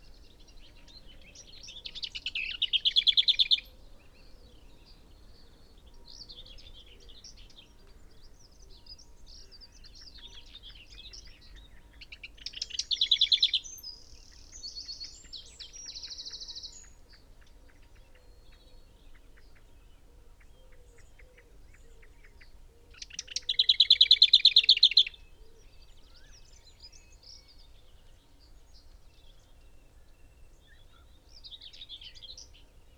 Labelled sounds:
Lesser Whitethroat (Curruca curruca)
- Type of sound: song